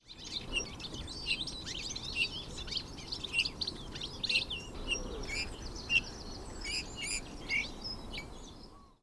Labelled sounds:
Eurasian Bullfinch (Pyrrhula pyrrhula)
- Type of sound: call
- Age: adult
- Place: Helen's Bay, Ards and North Down, Northern Ireland, United Kingdom
- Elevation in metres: 30
- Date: 2022-03-06 08:00
- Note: Calls from a pair of Bullfinches. Because the calls were recorded remotely, I cannot say whether the sounds came from the male or female. The background vocals are Siskins